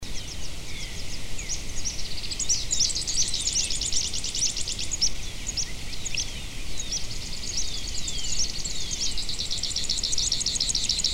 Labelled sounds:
Grassland Yellow Finch (Sicalis luteola)
- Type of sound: song
- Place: Finca El Emporio (represa), Villa de Leyva, Boyaca, Colombia
- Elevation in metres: 2150
- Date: 2000-05-20 06:00
- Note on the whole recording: Flight displays